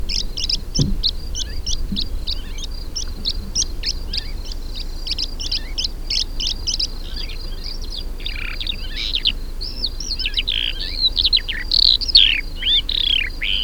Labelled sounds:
Calandra Lark (Melanocorypha calandra)
- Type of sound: song
- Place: Poggiorsini, Città Metropolitana di Bari, Puglia, Italy
- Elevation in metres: 480
- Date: 2019-04-26 16:58
- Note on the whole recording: Song delivered in flight